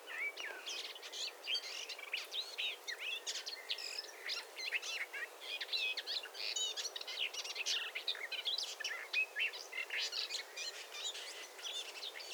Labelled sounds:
Garden Warbler (Sylvia borin)
- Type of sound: song
- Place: Naturpark Stromberg-Heuchelberg, Baden-Württemberg, Germany
- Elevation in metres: 400
- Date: 2017-04-28 15:05
- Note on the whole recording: Hidden in dense brush. Mixed forest